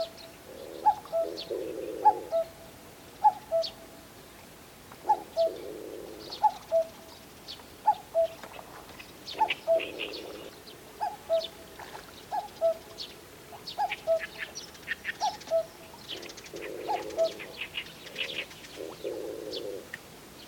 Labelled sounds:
Common Cuckoo (Cuculus canorus)
- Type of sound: song